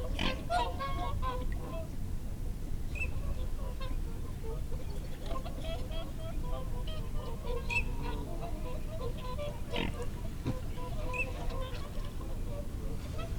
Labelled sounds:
Whooper Swan (Cygnus cygnus)